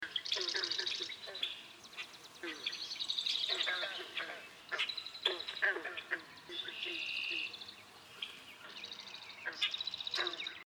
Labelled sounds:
Marsh Wren (Cistothorus palustris)
- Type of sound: call
- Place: Beaver Brook Great Meadow, Hollis, Hillsborough County, New Hampshire, United States
- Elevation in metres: 60
- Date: 2020-06-14 13:00